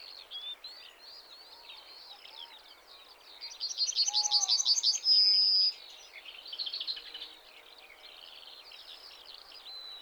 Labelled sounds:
Yellowhammer (Emberiza citrinella)
- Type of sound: song